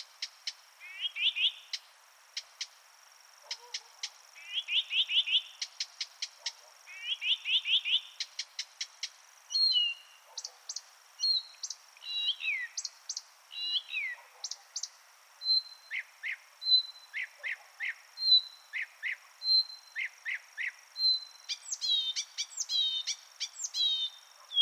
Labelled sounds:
Blyth's Reed Warbler (Acrocephalus dumetorum)
- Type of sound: song